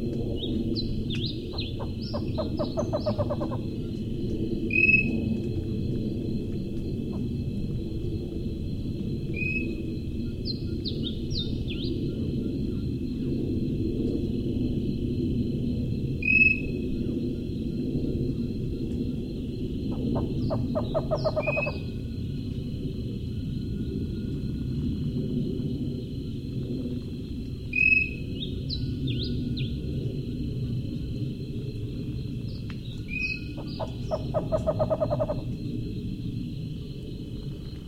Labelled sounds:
Balsas Screech Owl (Megascops seductus)
- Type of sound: song